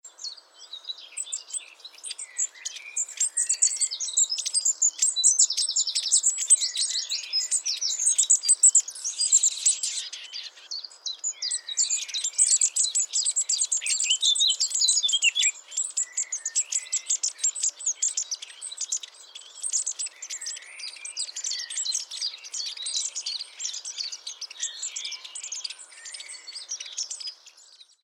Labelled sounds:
Long-tailed Tit (Aegithalos caudatus)
- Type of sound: begging call
- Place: Herk-de-Stad, Limburg, Vlaanderen, Belgium
- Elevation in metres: 20
- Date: 2020-05-08 06:30